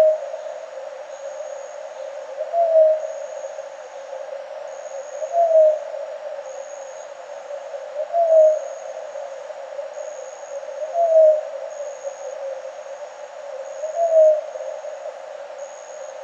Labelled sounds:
Purplish-backed Quail-Dove (Zentrygon lawrencii)
- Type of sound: song